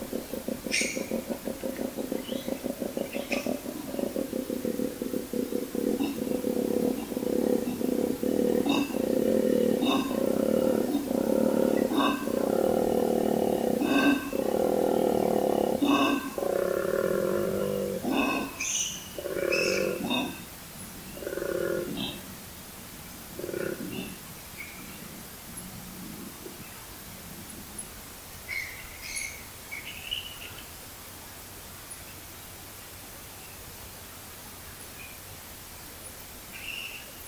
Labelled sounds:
Gray-headed Flying Fox (Pteropus poliocephalus)
- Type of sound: social call
- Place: Sharps Crossing (near Meredith), Golden Plains Shire, Victoria, Australia
- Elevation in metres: 200
- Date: 2023-11-15 00:12
- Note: Recorded in River Red Gum E. camaldulensis riparian woodland beside the Moorabool River, with farmland nearby. Starts with male koala bellowing, then Grey-headed Flying-fox calling